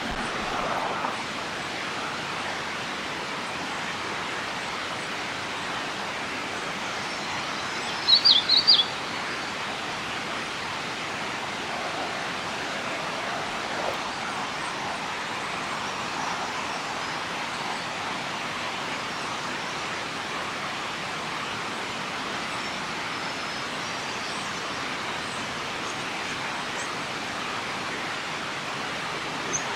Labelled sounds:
Blyth's Leaf Warbler (Phylloscopus reguloides)
- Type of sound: song